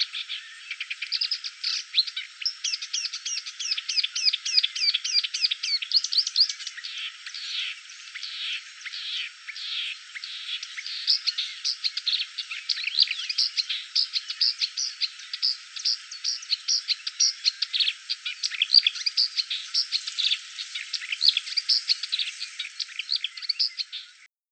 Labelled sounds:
Marsh Warbler (Acrocephalus palustris)
- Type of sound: song